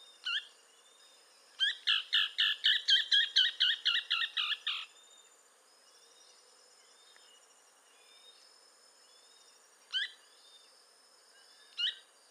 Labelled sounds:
Rusty-backed Spinetail (Cranioleuca vulpina)